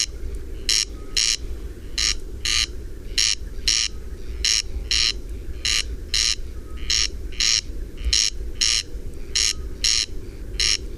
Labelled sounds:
Corn Crake (Crex crex)
- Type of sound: song